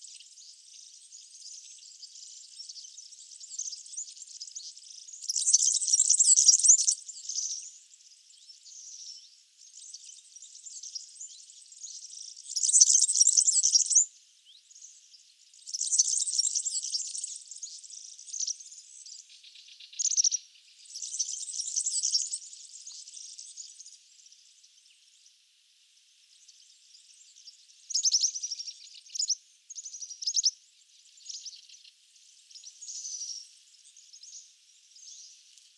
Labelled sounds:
European Serin (Serinus serinus)
- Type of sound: song